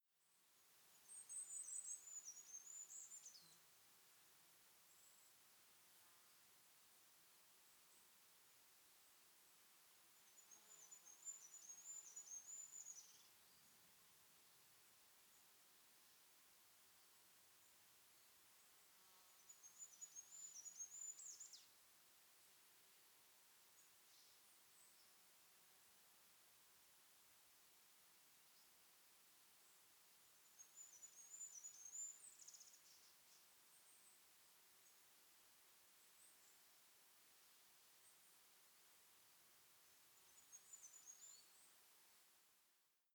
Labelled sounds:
Goldcrest (Regulus regulus)
- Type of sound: call, song
- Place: Gmina Dobra, limanowski, małopolskie, Poland
- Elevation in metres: 1200
- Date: 2019-08-06 13:42
- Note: Mountain, mostly coniferous forest, high pass filter 6000Hz 6 dB, ZOOM H1